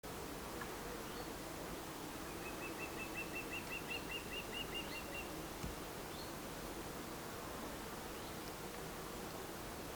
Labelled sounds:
Western Osprey (Pandion haliaetus)
- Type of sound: begging call
- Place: Vorotynsky District, Nizhny Novgorod Oblast, Russian Federation
- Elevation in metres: 70
- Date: 2019-08-21 07:00